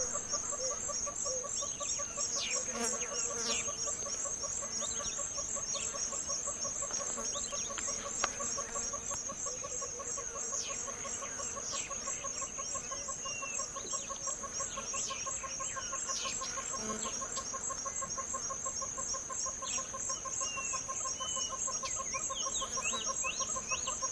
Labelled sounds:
Southern Red-billed Hornbill (Tockus rufirostris)
- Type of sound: song
- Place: Brindavan River Camp, Zambezi River, Zambia
- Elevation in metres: 360
- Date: 2014-12-29 06:30